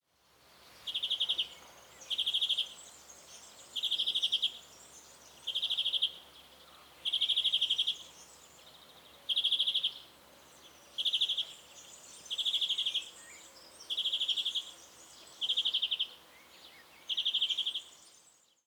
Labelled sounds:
European Greenfinch (Chloris chloris)
- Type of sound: song
- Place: Lège-Cap-Ferret, Gironde, Aquitaine, France
- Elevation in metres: 0
- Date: 2015-04-12 07:00